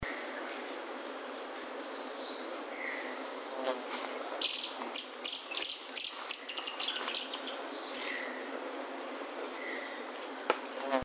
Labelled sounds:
Ochre-breasted Foliage-gleaner (Anabacerthia lichtensteini)
- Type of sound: call
- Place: Folha Seca, Ubatuba, São Paulo, Brazil
- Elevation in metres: 120
- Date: 2012-01-06 09:30